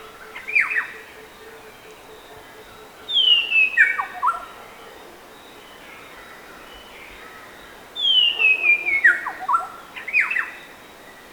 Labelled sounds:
Spotted Ground Thrush (Geokichla guttata)
- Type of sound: song